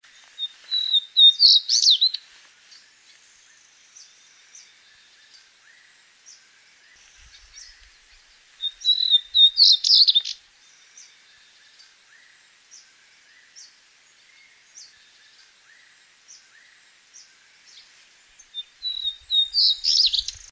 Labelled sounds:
White-bellied Redstart (Luscinia phaenicuroides)
- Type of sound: song
- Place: China Lianhua Mountain Gansu Province, China
- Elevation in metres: 3000
- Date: 2009-05-29 8:34